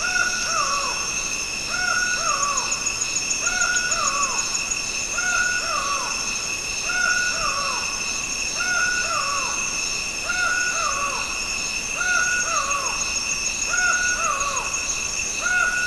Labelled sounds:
Laughing Falcon (Herpetotheres cachinnans)
- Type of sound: song